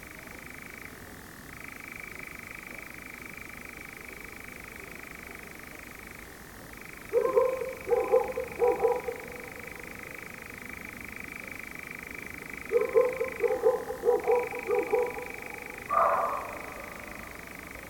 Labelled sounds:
European Nightjar (Caprimulgus europaeus)